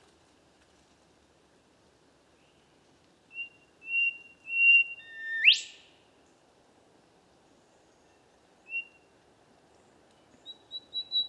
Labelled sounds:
Australian Golden Whistler (Pachycephala pectoralis)
- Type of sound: song